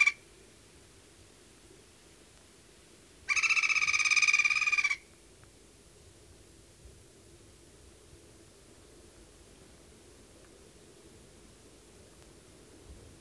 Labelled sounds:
Andean Flicker (Colaptes rupicola)